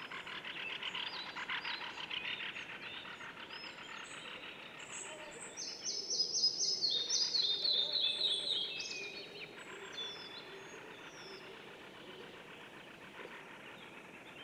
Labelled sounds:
Red-breasted Flycatcher (Ficedula parva)
- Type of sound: song